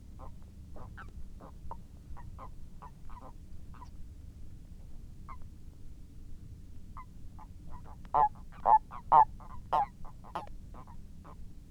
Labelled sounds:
Common Toad (Bufo bufo)
- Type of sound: advertisement call